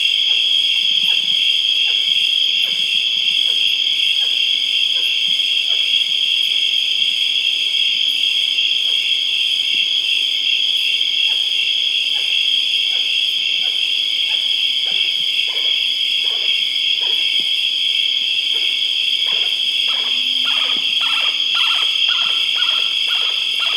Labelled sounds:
Western Screech Owl (Megascops kennicottii)
- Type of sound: alarm call
- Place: Red Box to Valley Forge Campground, Angeles National Forest, Los Angeles County, California, United States
- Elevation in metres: 1200
- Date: 2019-08-30 20:16